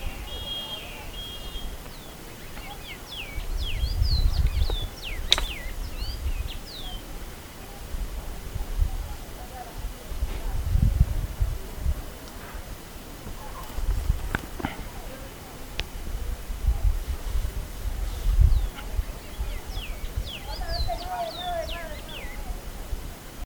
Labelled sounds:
Large-billed Seed Finch (Sporophila crassirostris)
- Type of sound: song